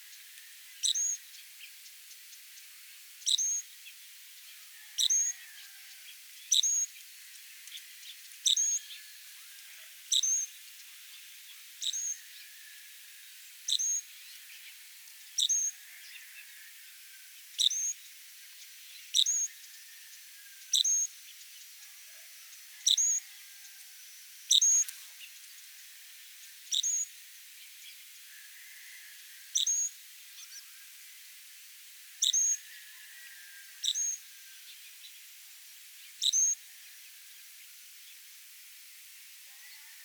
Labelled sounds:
Loggerhead Shrike (Lanius ludovicianus)
- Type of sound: song